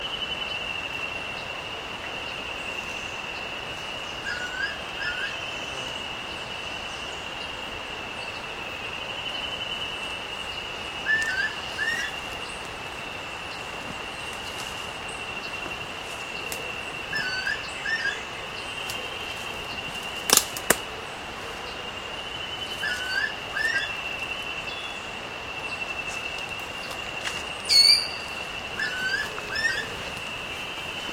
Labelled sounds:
Santa Marta Antpitta (Grallaria bangsi)
- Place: San Lorenzo, Sierra Santa Marta, Colombia
- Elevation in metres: 2200
- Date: 2008-01-14 17:40